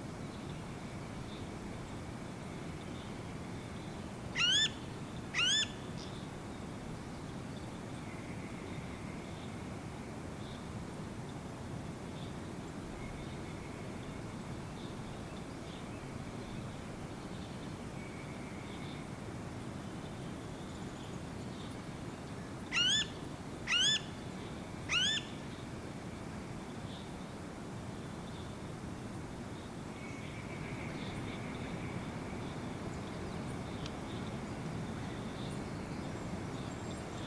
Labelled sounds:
Crimson-mantled Woodpecker (Colaptes rivolii)